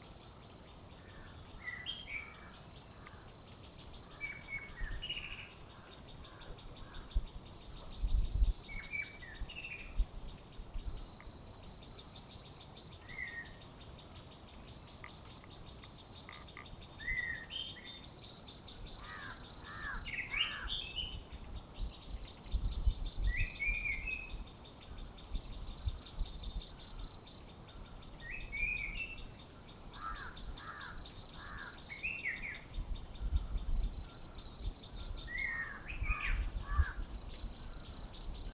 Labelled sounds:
Grey-winged Blackbird (Turdus boulboul)
- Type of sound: song